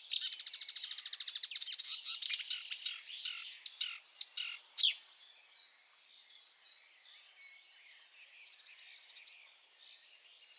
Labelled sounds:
Marsh Warbler (Acrocephalus palustris)
- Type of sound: song